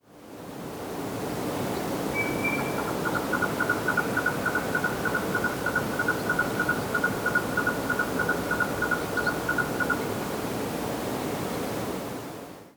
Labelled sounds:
Red-necked Nightjar (Caprimulgus ruficollis)
- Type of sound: song
- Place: Santa Maria, Mato Santo Espírito(near Tavira), Tavira, Faro, Portugal
- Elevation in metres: 30
- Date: 2020-05-04 04:47